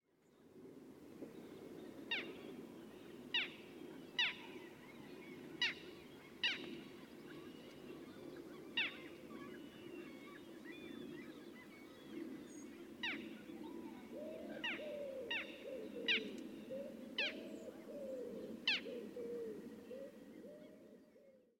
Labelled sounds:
Little Gull (Hydrocoloeus minutus)
- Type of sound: call
- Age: adult
- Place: Robertsfors Ö, Robertsfors Municipality, Västerbottens län, Sweden
- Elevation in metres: 0
- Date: 2021-07-04 21:30
- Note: Adult bird in flight